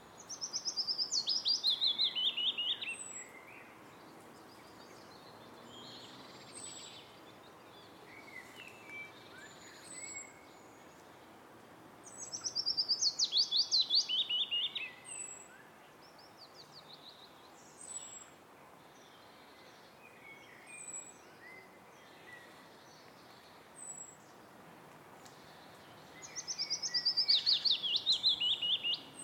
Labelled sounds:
Willow Warbler (Phylloscopus trochilus)
- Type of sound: song
- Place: Hensies, Hainaut, Wallonie, Belgium
- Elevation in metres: 20
- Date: 2021-06-15 10:00
- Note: ME66 + Mixpre 3, +6dB